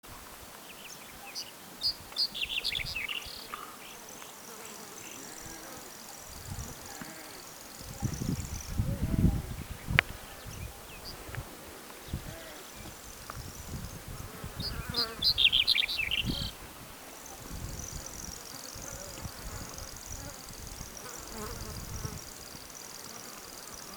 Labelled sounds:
Red-headed Bunting (Emberiza bruniceps)
- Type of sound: song
- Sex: male
- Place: Zhanakorgan District, Kyzylorda Province, Kazakhstan
- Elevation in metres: 360
- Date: 2014-05-03 08:00